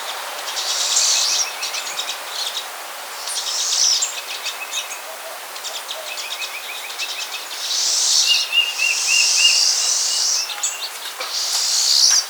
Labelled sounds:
Pine Siskin (Spinus pinus)
- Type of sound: call
- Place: Guadalupe River State Park, Comal, Texas, United States
- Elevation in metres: 320
- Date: 2013-03-02 09:24
- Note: High pass filtered below 1000 to reduce sounds of White-winged Doves and background noise